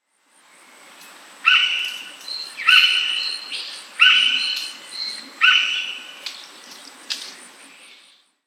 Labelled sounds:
Laced Woodpecker (Picus vittatus)
- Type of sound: call
- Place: near Pha Kluay Mai Campground, Khao Yai National Park, Nakhon Ratchasima, Thailand
- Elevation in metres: 700
- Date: 2016-04-26 08:30
- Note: 4-note call